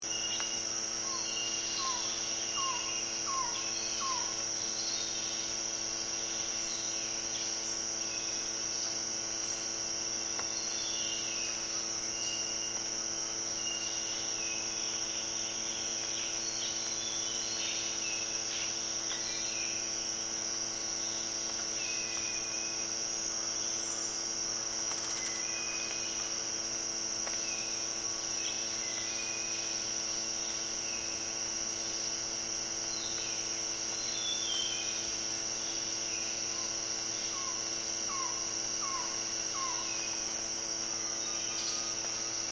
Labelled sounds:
Red-naped Trogon (Harpactes kasumba)
- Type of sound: song
- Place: Pahang; Deerland, Malaysia
- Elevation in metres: 35
- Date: 2009-11-15